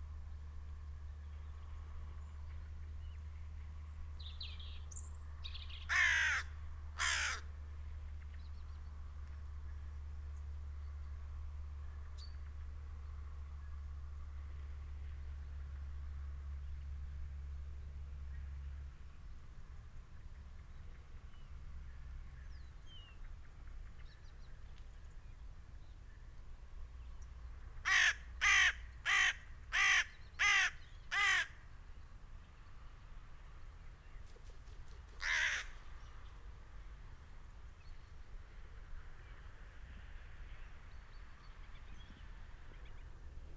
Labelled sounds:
Carrion Crow (Corvus corone)